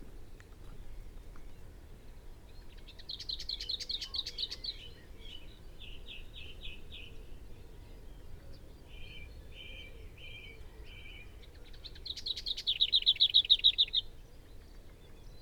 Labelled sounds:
Lesser Whitethroat (Curruca curruca)
- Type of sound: song
- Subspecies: curruca
- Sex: male
- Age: adult
- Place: Ryedale District, (near Helperthorpe), North Yorkshire, England, United Kingdom
- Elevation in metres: 90
- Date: 2021-05-09 05:59
- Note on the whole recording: Lesser whitethroat song ... dpa 4060s in parabolic to MixPre3 ... not edited ... background noise ... rain on back of parabolic